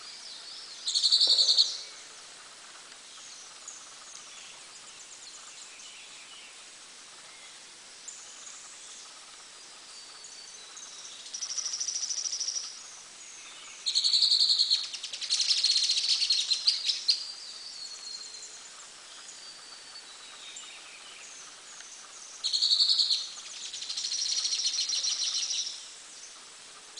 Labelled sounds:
Greenish Tyrannulet (Phyllomyias virescens)
- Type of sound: song
- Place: Campo Belo do Sul, Santa Catarina, Brazil
- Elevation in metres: 900
- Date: 2012-09-05 07:02